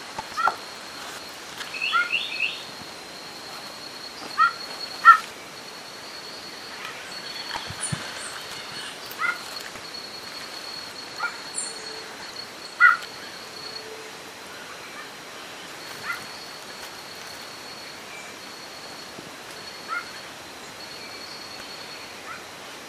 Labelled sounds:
White-necked Thrush (Turdus albicollis)
- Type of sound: call
- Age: adult
- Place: Silvânia, Goiás, Floresta Nacional de Silvânia., Brazil
- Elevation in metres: 950
- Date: 2022-03-11 7:19